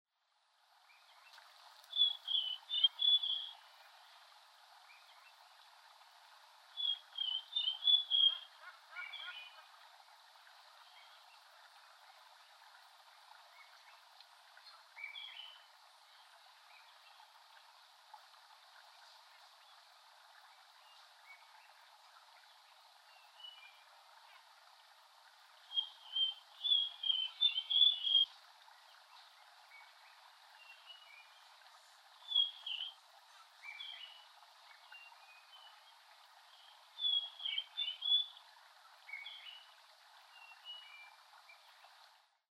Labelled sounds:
Iringa Akalat (Sheppardia lowei)
- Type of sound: song
- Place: Ndundulu, Udzungwa Mts, Iringa Region, Tanzania
- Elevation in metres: 1800
- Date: 2011-10-28 17:49
- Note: Bird unseen. Singing from thick cover in moist highland forest near a stream